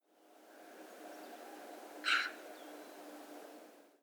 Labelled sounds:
Eurasian Magpie (Pica pica)
- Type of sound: call
- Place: Tychy Hetmańska (near Tychy), Tychy, śląskie, Poland
- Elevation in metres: 260
- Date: 2020-03-22 05:13